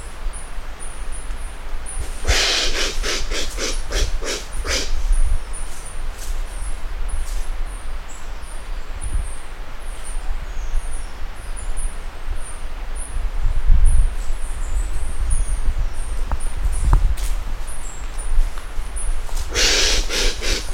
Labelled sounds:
Black Vulture (Coragyps atratus)
- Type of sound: call